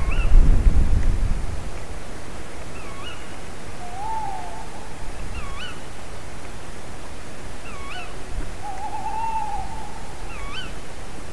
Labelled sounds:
Tawny Owl (Strix aluco)